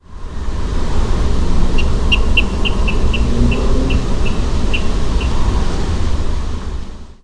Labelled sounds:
Water Rail (Rallus aquaticus)
- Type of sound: call, nocturnal flight call
- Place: Great Britain (near Biggleswade), Central Bedfordshire, England, United Kingdom
- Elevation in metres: 30
- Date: 2019-04-25 23:00